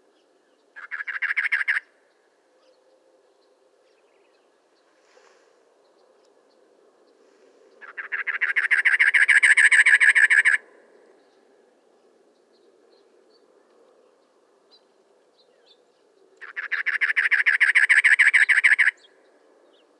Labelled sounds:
Cactus Wren (Campylorhynchus brunneicapillus)